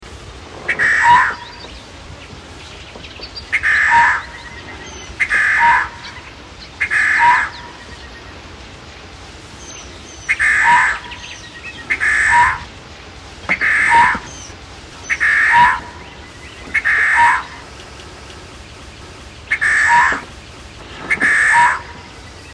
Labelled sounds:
Tropical Boubou (Laniarius major)
- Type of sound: duet, song
- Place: Road from Pafuri Picnic Area to Crook's Corner, Limpopo, South Africa
- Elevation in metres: 206
- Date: 2003-10-13